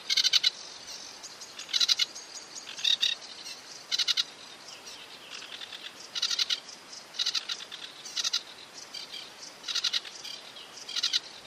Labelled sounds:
Sedge Warbler (Acrocephalus schoenobaenus)
- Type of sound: call